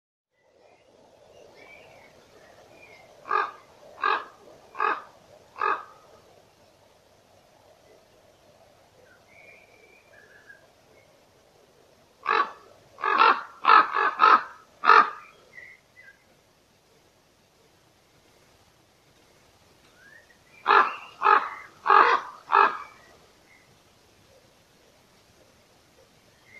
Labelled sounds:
Northern Raven (Corvus corax)
- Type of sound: call
- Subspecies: laurencei
- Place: Kozi moghili, Strelcha, Pazardzhik Province, Bulgaria
- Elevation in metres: 650
- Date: 2016-04-25 15:47